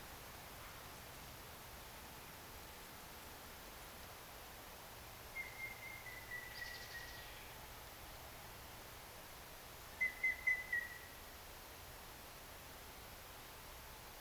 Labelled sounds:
Grey-headed Woodpecker (Picus canus)
- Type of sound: song
- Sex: male
- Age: adult
- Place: Arrondissement de Commercy (near Gondrecourt-le-Château), Meuse, Grand Est, France
- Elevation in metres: 300
- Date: 2023-03-03 15:00